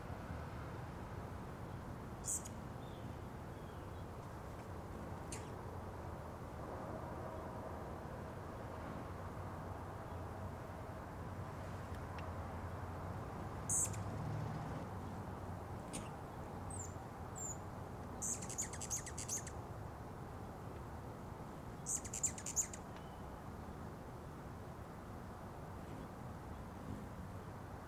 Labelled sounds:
Rufous Hummingbird (Selasphorus rufus)
- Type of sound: call